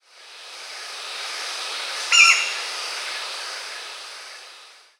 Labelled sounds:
Greater Yellownape (Chrysophlegma flavinucha)
- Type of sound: call
- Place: KM 16-18, Kaengkrachan NP, Thailand
- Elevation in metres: 380
- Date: 2014-04-03 13:00